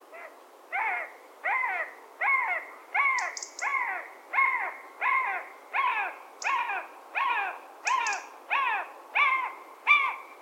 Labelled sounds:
Eurasian Jay (Garrulus glandarius)
- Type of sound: alarm call
- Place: Stadtwald Augsburg, WEST OF LANGES GERÄUMT, Germany
- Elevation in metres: 500
- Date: 2015-08-02 13:30
- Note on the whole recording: in mixed forest -- sound was trapped. >> to hear at: 0:00 and 05:45 min. in between is all during to hear in near forground: Erithacus rubecula with 'schnickern {?}' and 'alarm' . background noise: semms to be good wind ... and end is to hear farer away train of railroad 'augsburg-münchen'